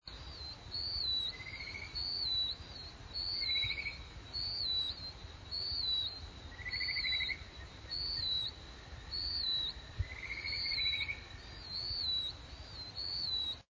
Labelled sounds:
Band-winged Nightjar (Systellura longirostris)
- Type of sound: call, song
- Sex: female, male
- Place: Tiraxi, Doctor Manuel Belgrano, Jujuy, Argentina
- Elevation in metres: 1700
- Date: 1998-12-02 19:30
- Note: Calls of two nightjars perched on a rocky slope with native grass. Other birds in the cut not identified